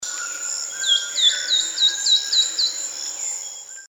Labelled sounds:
Long-winged Antwren (Myrmotherula longipennis)
- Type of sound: song
- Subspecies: paraensis
- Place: Caxiuanã Scientific Station, Brazil
- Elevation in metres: 12
- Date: 2005-11-08 06:15